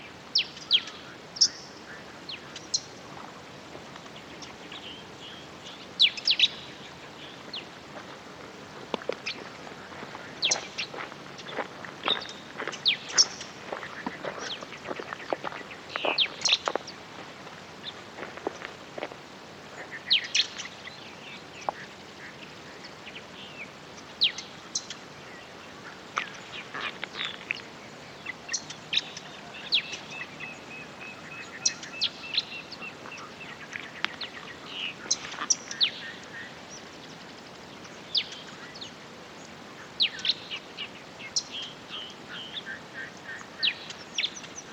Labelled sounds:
Cinereous Finch (Piezorina cinerea)
- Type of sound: song
- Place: Bosque de Pómac, north of Chiclayo, Lambayeque, Peru
- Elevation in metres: 200
- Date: 2011-01-16 8:00